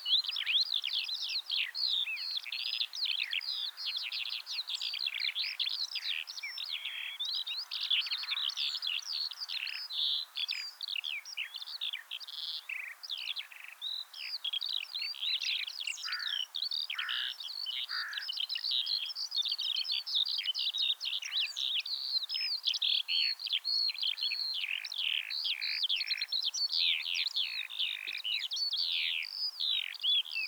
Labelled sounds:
Eurasian Skylark (Alauda arvensis)